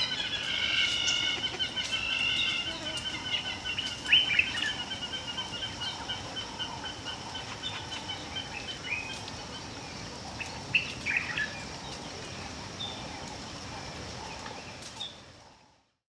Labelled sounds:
Hamerkop (Scopus umbretta)
- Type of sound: call